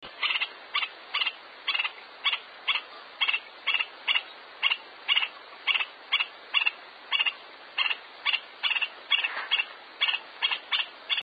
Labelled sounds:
Red-shouldered Spinetail (Synallaxis hellmayri)
- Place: JUAZEIRO-BA - FAZENDA LAJES, Brazil
- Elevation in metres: 420
- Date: 2010-01-10 10:00